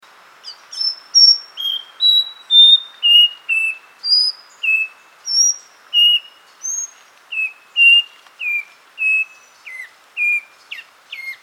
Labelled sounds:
Northern Nightingale-Wren (Microcerculus philomela)
- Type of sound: song
- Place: Arenal Volcano NP (Observatory Lodge), Alajuela, Costa Rica
- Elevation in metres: 750
- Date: 2019-02-02